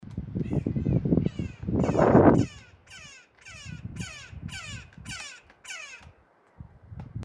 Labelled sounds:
Magellanic Woodpecker (Campephilus magellanicus)
- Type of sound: call
- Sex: male
- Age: adult
- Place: El Chaltén, Lago Argentino Department, Santa Cruz, Argentina
- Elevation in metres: 420
- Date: 2020-01-06 09:30